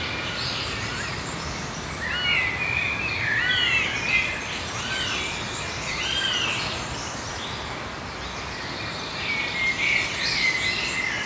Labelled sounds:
Northern Goshawk (Accipiter gentilis)